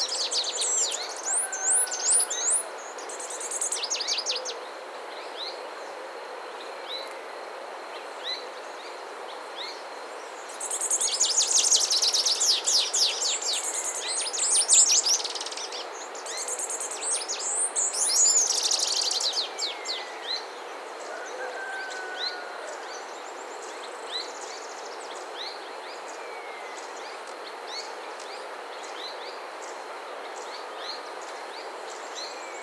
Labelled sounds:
Yellow-headed Brushfinch (Atlapetes flaviceps)
- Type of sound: song